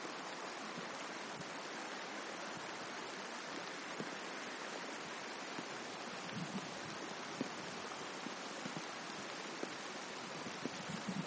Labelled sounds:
Northern Raven (Corvus corax)
- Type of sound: call